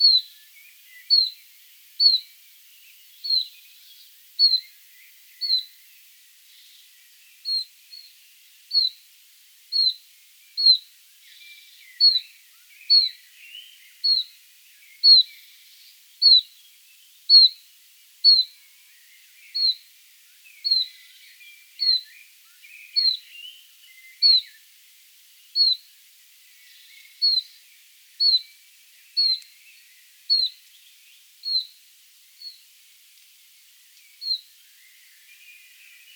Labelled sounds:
Mountain Chiffchaff (Phylloscopus sindianus)